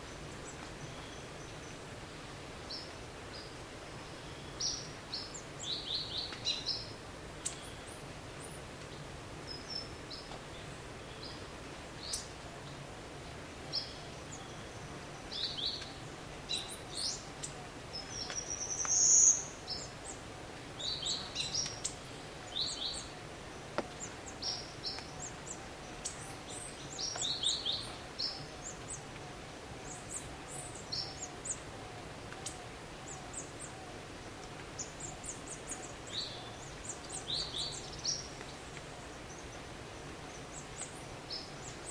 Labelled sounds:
Glistening-green Tanager (Chlorochrysa phoenicotis)
- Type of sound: call?
- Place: Altaquer, RN Rio Nambi, Narino, Colombia
- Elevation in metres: 1100
- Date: 2004-08-16 9:12
- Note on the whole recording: En bandad mixta con: Euphonia xantogaster?, B. tristiatus, T. callinota??